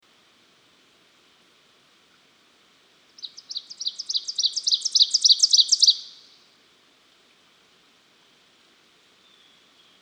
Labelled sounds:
Ovenbird (Seiurus aurocapilla)
- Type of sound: song
- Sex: male
- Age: adult
- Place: Lancy Brook Wetlands Brookline / Mason, Hillsborough County, New Hampshire, United States
- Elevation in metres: 110
- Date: 2020-05-02 08:00